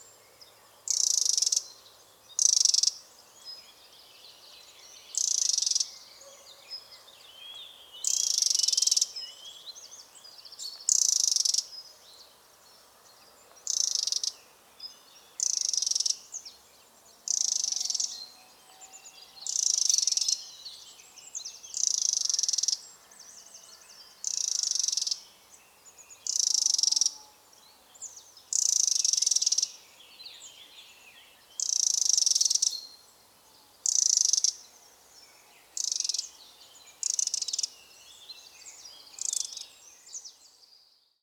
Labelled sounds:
Eurasian Wren (Troglodytes troglodytes)
- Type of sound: call
- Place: Arrondissement de Poitiers (near Quinçay), Vienne, Nouvelle-Aquitaine, France
- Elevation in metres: 130
- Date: 2011-04-02 07:30